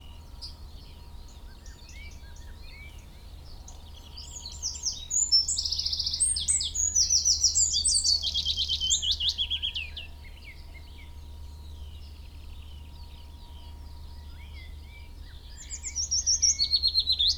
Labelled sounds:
Willow Warbler (Phylloscopus trochilus)
- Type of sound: song
- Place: Ryedale District (near West Heslerton), North Yorkshire, England, United Kingdom
- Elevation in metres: 150
- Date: 2017-05-23 07:08
- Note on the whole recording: Willow warbler song ... not filtered ... open lavalier mics clipped to T bar fastened to tripod ... background noise